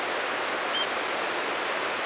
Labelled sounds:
Eurasian Oystercatcher (Haematopus ostralegus)
- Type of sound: nocturnal flight call
- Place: Île-de-Sein, Finistère, Bretagne, France
- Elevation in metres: 0
- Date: 2019-10-08 01:00